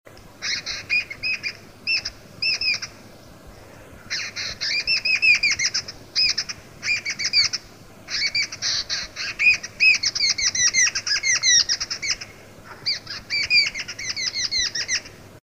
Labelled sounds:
Jungle Babbler (Argya striata)
- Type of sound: call
- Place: Munnar, Idukki, Kerala, India
- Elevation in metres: 1500
- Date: 2013-11-13 08:00
- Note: Small flock feeding on ground and one bird perched top of the bush calling and communicating with birds on ground